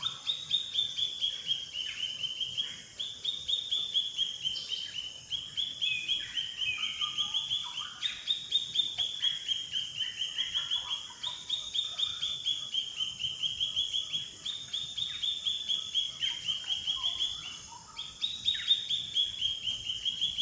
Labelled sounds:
Scaly-throated Leaftosser (Sclerurus guatemalensis)
- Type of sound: song
- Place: Plantation Road, Panama Province, Panama
- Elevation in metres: 150
- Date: 2020-12-20 06:37